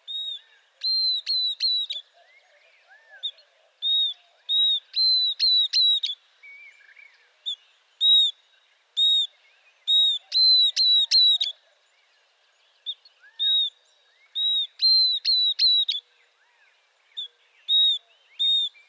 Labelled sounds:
Northern Beardless Tyrannulet (Camptostoma imberbe)
- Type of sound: dawn song